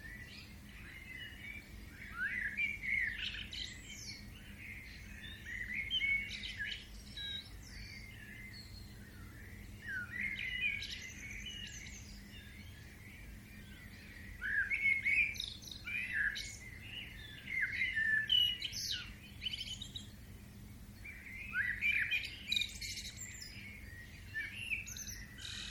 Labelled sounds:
Common Blackbird (Turdus merula)
- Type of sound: song